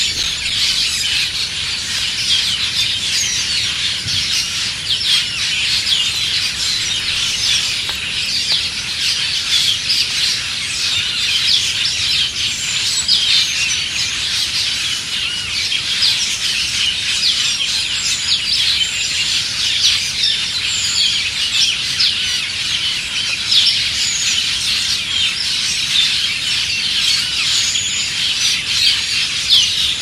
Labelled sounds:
Asian Glossy Starling (Aplonis panayensis)
- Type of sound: call
- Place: Central Catchment Nature Reserve, Singapore
- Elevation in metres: 60
- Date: 2013-08-12 09:00
- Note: Large group in a fruiting tree